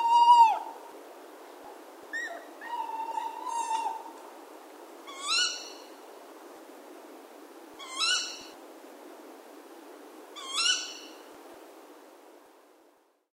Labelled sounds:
Tawny Owl (Strix aluco)